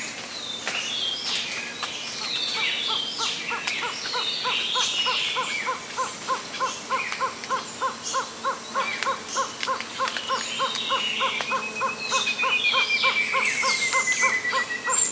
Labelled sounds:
Slaty-tailed Trogon (Trogon massena)
- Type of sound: song